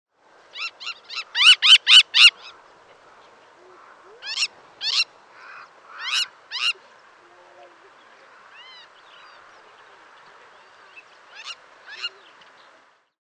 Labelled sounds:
Spot-breasted Lapwing (Vanellus melanocephalus)
- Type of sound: call
- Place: Dinsho wetlands, Ethiopia
- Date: 2015-12-09 13:00